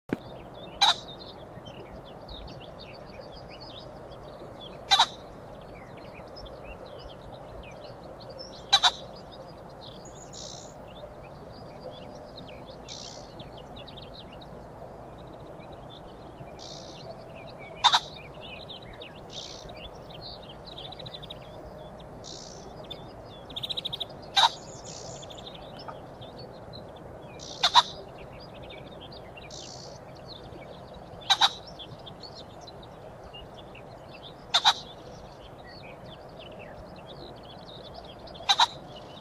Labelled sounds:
Common Pheasant (Phasianus colchicus)
- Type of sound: call
- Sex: male
- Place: Dahme-Spreewald (near Heidesee), Brandenburg, Germany
- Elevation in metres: 40
- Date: 2015-07-01 06:10